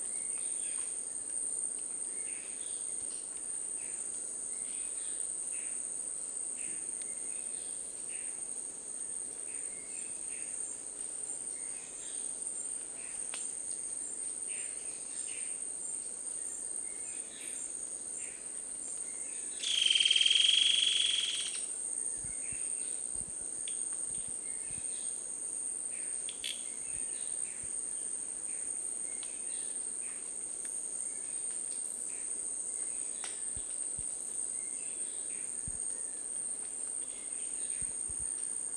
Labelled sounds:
Spot-throated Woodcreeper (Certhiasomus stictolaemus)
- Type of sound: song